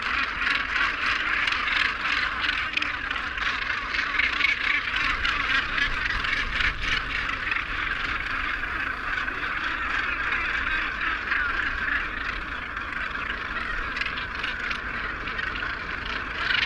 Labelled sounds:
Northern Gannet (Morus bassanus)